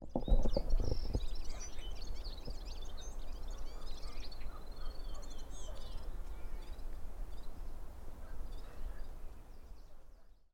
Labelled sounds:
Red-fronted Serin (Serinus pusillus)
- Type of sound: song
- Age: adult
- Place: Jyrgalan - area around village, Kyrgyzstan
- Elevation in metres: 2300
- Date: 2022-07-15 07:30
- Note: Snatch of song as two birds landed, sang very briefly and then flew